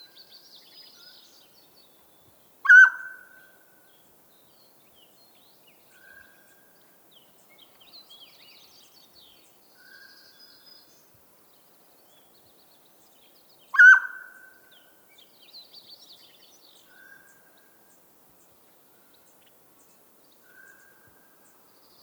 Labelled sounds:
Mountain Quail (Oreortyx pictus)
- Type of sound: song